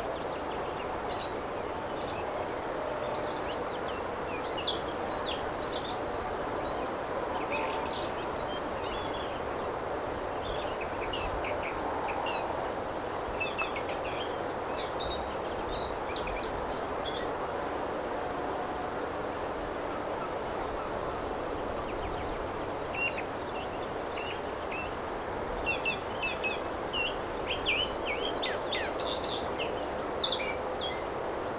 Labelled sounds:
Eurasian Blackcap (Sylvia atricapilla)
- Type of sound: song